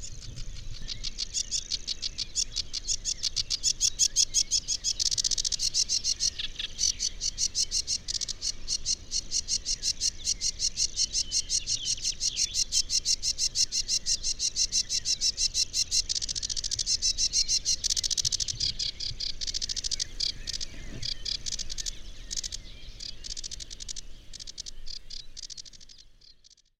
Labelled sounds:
Sedge Warbler (Acrocephalus schoenobaenus)
- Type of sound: song